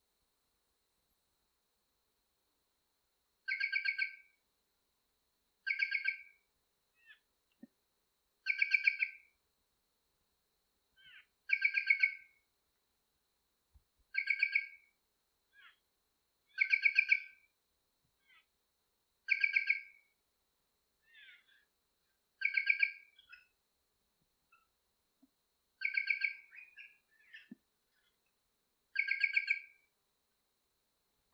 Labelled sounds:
Plush-crested Jay (Cyanocorax chrysops)
- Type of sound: call